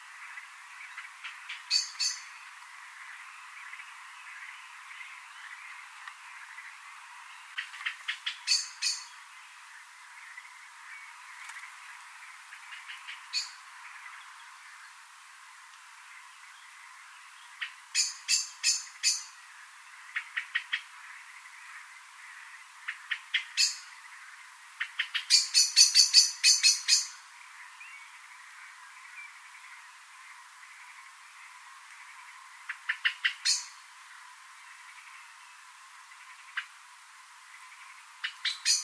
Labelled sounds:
Common Blackbird (Turdus merula)
- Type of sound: call
- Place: Momas, Pyrénées-Atlantiques, Aquitaine, France
- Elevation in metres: 150
- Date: 2013-06-25 22:00
- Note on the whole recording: At nightfall